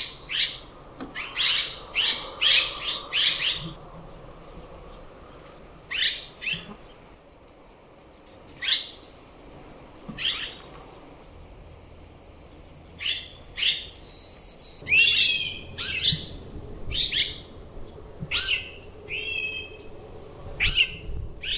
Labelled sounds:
Red-rumped Swallow (Cecropis daurica)